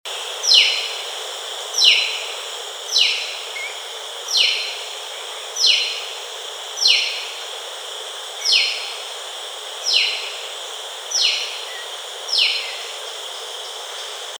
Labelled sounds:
Andaman Drongo (Dicrurus andamanensis)
- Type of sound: song
- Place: Chidiya Tapu, South Andaman, Andaman and Nicobar Islands, India
- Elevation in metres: 60
- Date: 2015-01-01 08:30